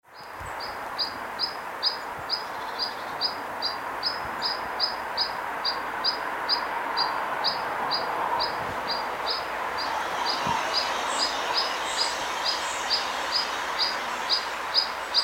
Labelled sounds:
European Pied Flycatcher (Ficedula hypoleuca)
- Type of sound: call
- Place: Verkių seniūnija (near Vilnius), Vilniaus miesto savivaldybė, Vilniaus apskritis, Lithuania
- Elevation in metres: 180
- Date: 2018-07-02 13:19